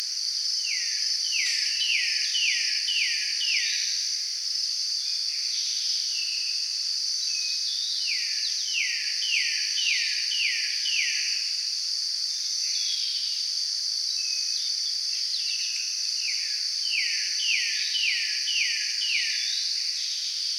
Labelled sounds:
Northern Cardinal (Cardinalis cardinalis)
- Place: Hendrix Habitat - Fairview, Williamson County, Tennessee, United States
- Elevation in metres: 260
- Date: 2020-08-08 05:30